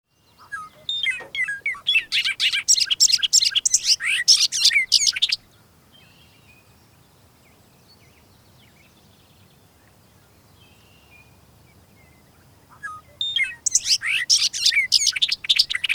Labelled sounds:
Bobolink (Dolichonyx oryzivorus)
- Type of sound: song
- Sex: male
- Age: adult
- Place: Okanagan-Similkameen A (near Osoyoos), Okanagan-Similkameen, British Columbia, Canada
- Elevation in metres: 280
- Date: 1992-06-08 07:00
- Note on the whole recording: Two Sennheiser mics. with Marantz cassette recorder